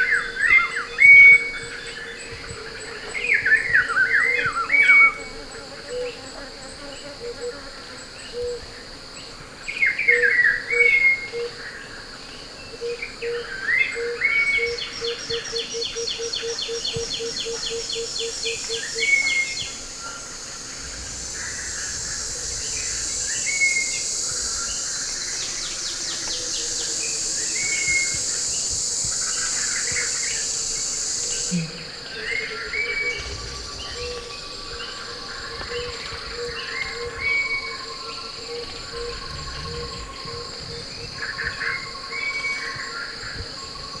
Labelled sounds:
Tanzanian Illadopsis (Illadopsis distans)